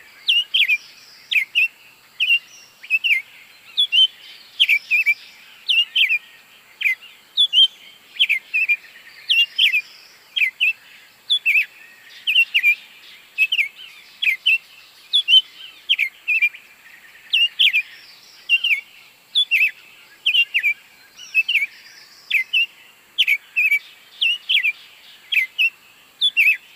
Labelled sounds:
Summer Tanager (Piranga rubra)
- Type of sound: song